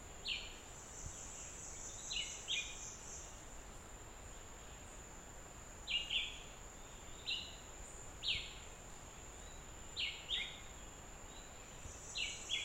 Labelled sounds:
Black-whiskered Vireo (Vireo altiloquus)
- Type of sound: song